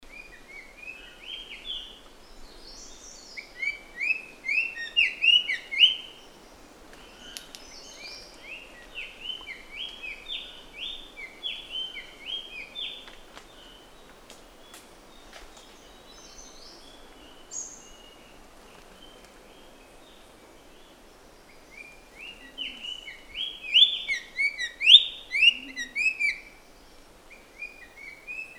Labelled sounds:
Brown Fantail (Rhipidura drownei)
- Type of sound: song
- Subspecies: ocularis
- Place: Chupukama Ridge Guadalcanal 1400m, Solomon Islands
- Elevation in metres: 1450
- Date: 2015-09-13 07:36
- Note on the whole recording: Same bird as XC283839 [Thanks to AMNH for allowing me to join their CEPF-funded expedition]